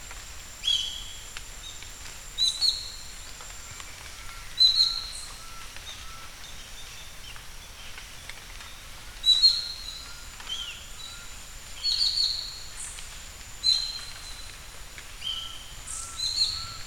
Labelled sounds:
Red-billed Pied Tanager (Lamprospiza melanoleuca)